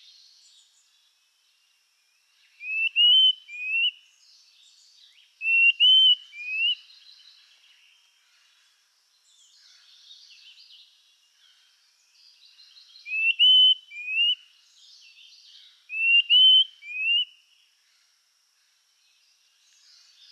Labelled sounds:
Greater Pewee (Contopus pertinax)